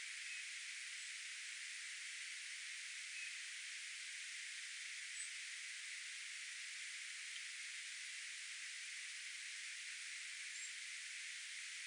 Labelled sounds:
European Crested Tit (Lophophanes cristatus)
- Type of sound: call